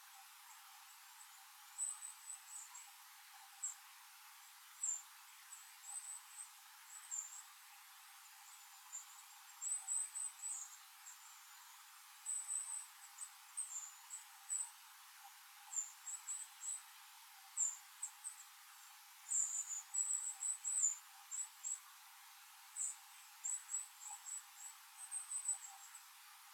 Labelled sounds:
Long-tailed Tit (Aegithalos caudatus)
- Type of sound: call